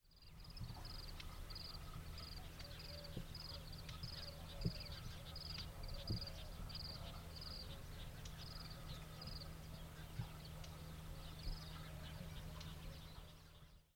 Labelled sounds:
Temminck's Stint (Calidris temminckii)
- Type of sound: call, flight call
- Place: Al Qudra Lake, United Arab Emirates
- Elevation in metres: 70
- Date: 2019-11-01 11:30